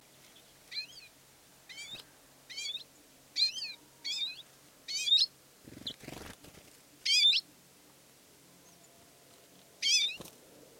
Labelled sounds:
Arctic Redpoll (Acanthis hornemanni)
- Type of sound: call, song
- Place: Straumsbukta SNI, Norway
- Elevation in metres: 10
- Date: 2017-12-30 12:30
- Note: H5 Me64 parabola